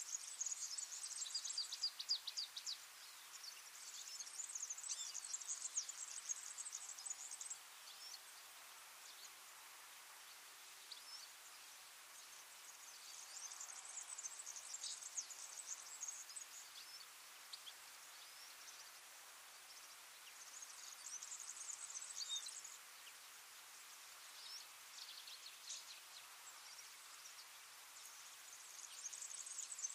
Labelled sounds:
European Serin (Serinus serinus)